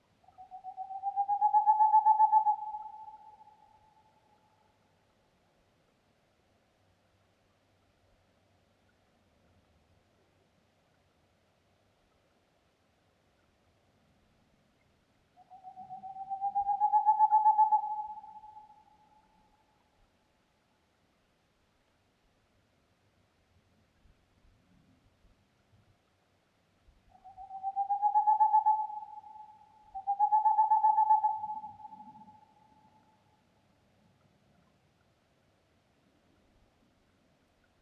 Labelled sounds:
Boreal Owl (Aegolius funereus)
- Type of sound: song